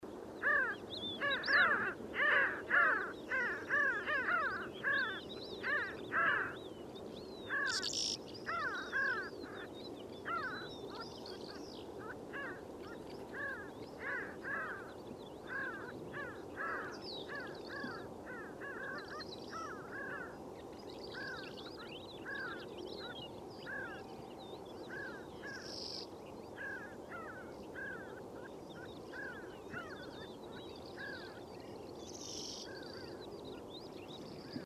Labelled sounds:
Pin-tailed Sandgrouse (Pterocles alchata)
- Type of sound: flight call
- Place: near Aspa, El Segrià, Catalunya, Spain
- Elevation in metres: 240
- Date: 2023-04-07 09:00